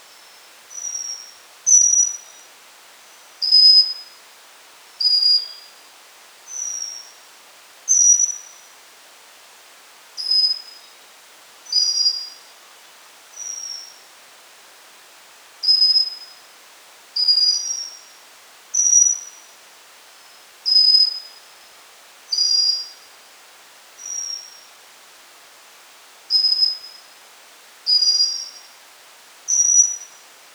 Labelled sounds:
Pygmy Cupwing (Pnoepyga pusilla)
- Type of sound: song